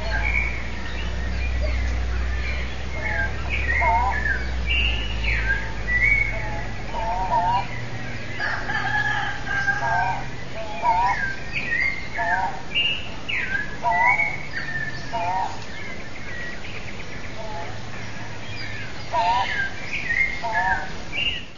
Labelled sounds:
Turquoise-browed Motmot (Eumomota superciliosa)
- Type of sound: song